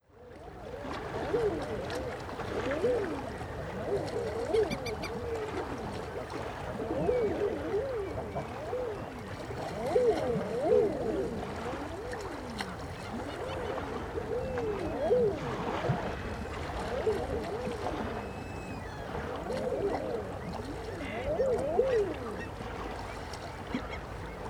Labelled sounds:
Common Eider (Somateria mollissima)
- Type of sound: call, song
- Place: Lövöbådan, Västerbottens län, Sweden
- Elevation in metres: 0
- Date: 2019-04-26 07:30